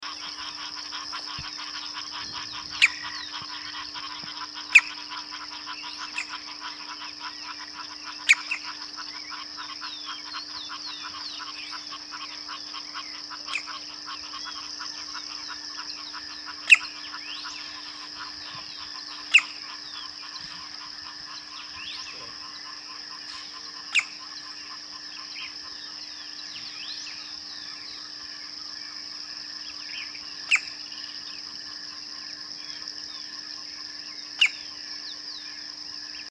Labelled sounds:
Green-barred Woodpecker (Colaptes melanochloros)
- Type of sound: call
- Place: Barra do Quaraí, Rio Grande do Sul, Brazil
- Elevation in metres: 50
- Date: 2019-11-25 07:00